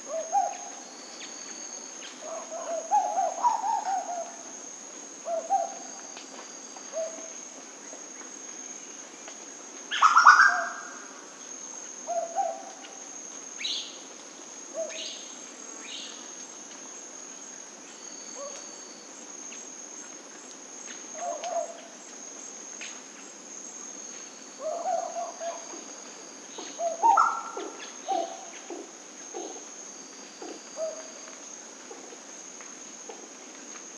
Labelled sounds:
Black-billed Koel (Eudynamys melanorhynchus)
- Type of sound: call
- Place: Tambun, West Dumoga, North Sulawesi, Indonesia
- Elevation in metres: 160
- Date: 2014-08-17 17:59